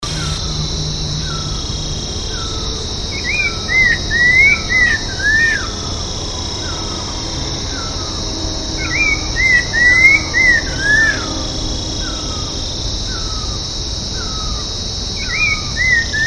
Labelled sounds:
Red-faced Liocichla (Liocichla phoenicea)
- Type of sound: call, song
- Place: Gedu, Chukha, Bhutan
- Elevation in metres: 2000
- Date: 2018-10-27 07:00